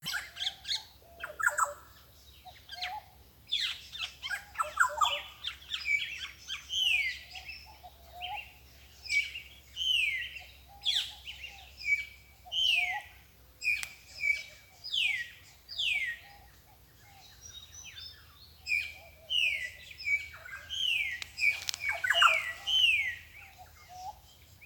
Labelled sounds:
Green Oriole (Oriolus flavocinctus)
- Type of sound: song
- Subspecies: flavocinctus
- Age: adult
- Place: East Point, Darwin Municipality, Northern Territory, Australia
- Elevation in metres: 20
- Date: 2021-10-30 07:51